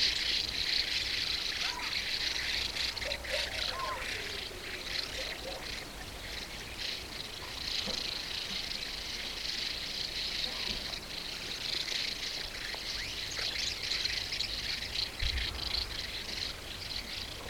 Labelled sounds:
Siberian House Martin (Delichon lagopodum)